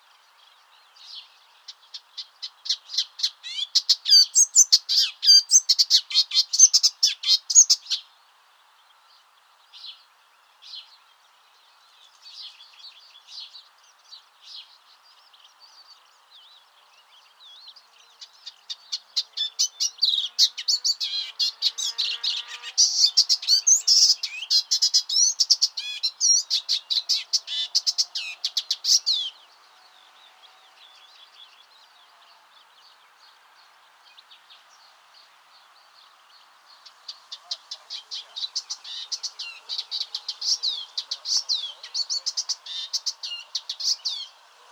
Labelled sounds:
Western Olivaceous Warbler (Iduna opaca)
- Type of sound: call, song
- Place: charca de diego puertas, los palacios, sevilla, andalucía, Spain
- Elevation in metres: 10
- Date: 2018-05-04 21:30